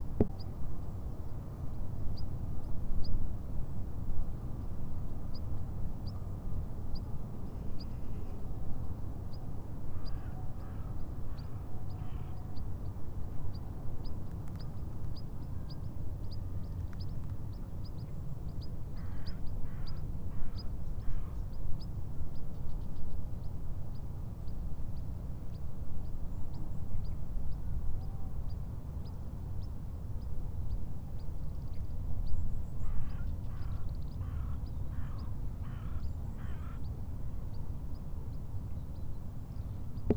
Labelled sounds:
European Pied Flycatcher (Ficedula hypoleuca)
- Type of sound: call
- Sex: male
- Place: Quinta do Palácio do Infante, Portugal
- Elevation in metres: 40
- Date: 2022-10-04 10:20